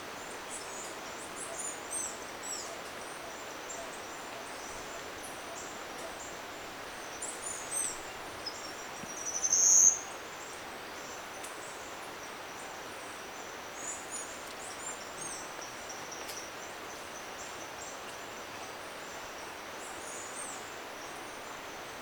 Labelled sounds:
Glistening-green Tanager (Chlorochrysa phoenicotis)
- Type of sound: song